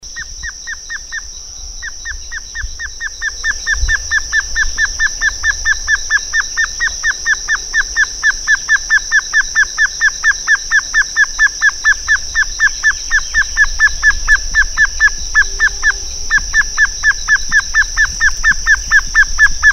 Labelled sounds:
Madagascar Flufftail (Sarothrura insularis)
- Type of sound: song
- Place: Ranomafana National Park, Fianarantsoa, Madagascar
- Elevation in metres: 1100
- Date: 2013-11-19 09:30